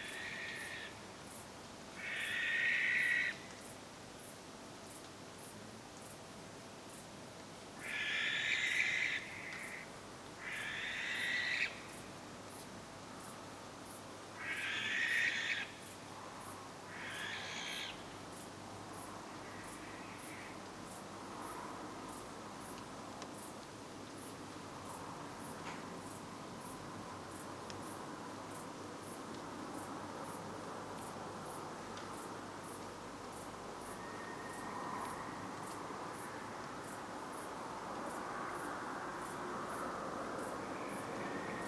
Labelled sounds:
Western Barn Owl (Tyto alba)
- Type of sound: flight call